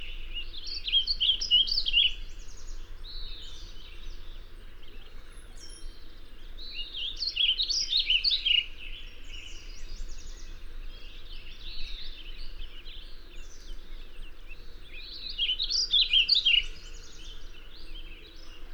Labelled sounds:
Warbling Vireo (Vireo gilvus)
- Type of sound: song
- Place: Antelope Valley, Sierra County, California, United States
- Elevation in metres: 1500
- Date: 2012-06-21 07:25
- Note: Natural song. All recordings from 21 Jun 2012 were made with a 26" Teilinga parabolic mic on loan from the ML (my first time using such a mic). Habitat is semi-arid montane woodland